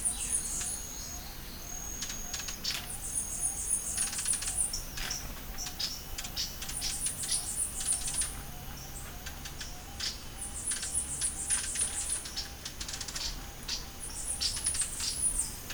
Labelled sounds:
Dusky-faced Tanager (Mitrospingus cassinii)
- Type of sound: call